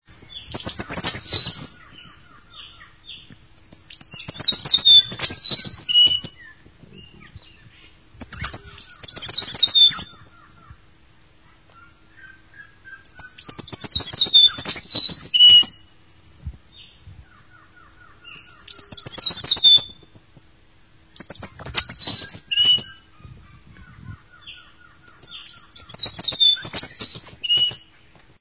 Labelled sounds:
White-striped Warbler (Myiothlypis leucophrys)
- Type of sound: song
- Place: Catalão, Goias State, Brazil
- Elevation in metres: 800
- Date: 2007-01-31 10:30